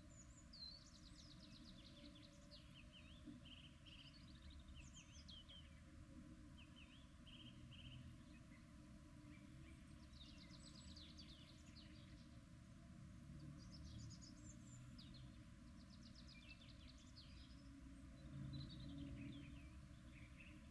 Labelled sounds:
Song Thrush (Turdus philomelos)
- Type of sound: song